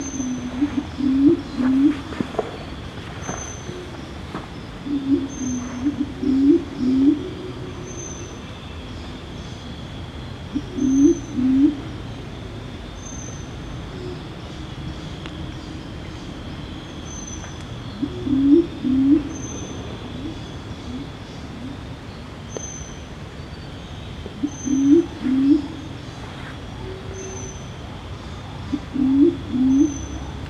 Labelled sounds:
Dark-backed Imperial Pigeon (Ducula lacernulata)
- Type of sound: song
- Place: Ijen, Java, Indonesia
- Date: 2019-07-29 16:41